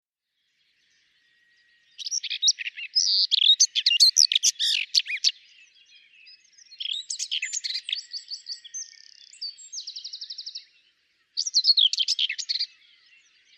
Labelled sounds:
Common Whitethroat (Curruca communis)
- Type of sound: song
- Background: Winterkoning)
- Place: De Biesbosch, Noord-Brabant, Netherlands
- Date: 2008-05-10 07:05
- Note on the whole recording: First and last song baud longer, uttered while flying